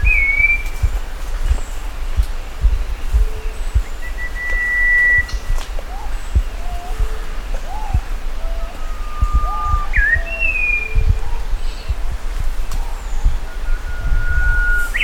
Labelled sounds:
Bougainville Bush Warbler (Horornis haddeni)
- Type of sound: song